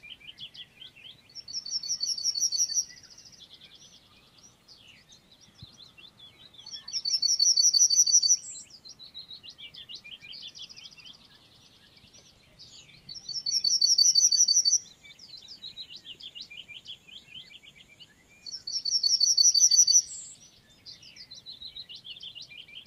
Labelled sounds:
Yellowhammer (Emberiza citrinella)
- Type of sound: song